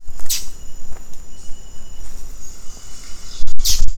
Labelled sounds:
Rufous Gnateater (Conopophaga lineata)
- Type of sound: alarm call, call
- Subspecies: vulgaris
- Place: General Manuel Belgrano, Misiónes, Argentina
- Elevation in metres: 240
- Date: 2016-04-09 16:00
- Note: En estrato bajo, borde de selva. Reserva Surucua Lodge